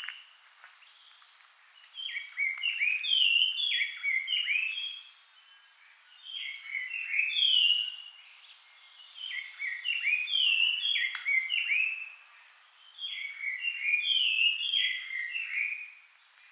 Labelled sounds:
Nava's Wren (Hylorchilus navai)
- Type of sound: song